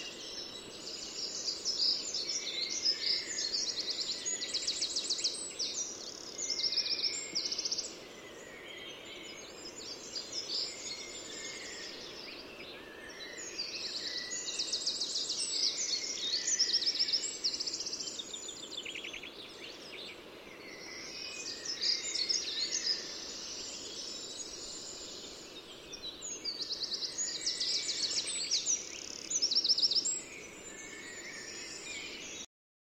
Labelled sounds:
Eurasian Wren (Troglodytes troglodytes)
- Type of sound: song